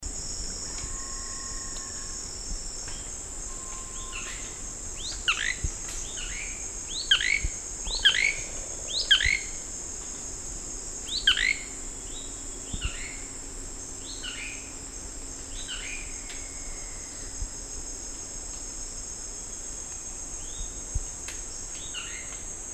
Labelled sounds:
Blue-crowned Manakin (Lepidothrix coronata)
- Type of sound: call, song
- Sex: male
- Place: Manicoré, Amazonas, Brazil
- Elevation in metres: 60
- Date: 2012-10-30 08:30